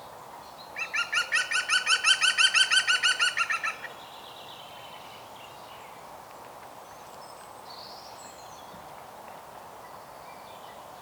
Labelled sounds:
European Green Woodpecker (Picus viridis)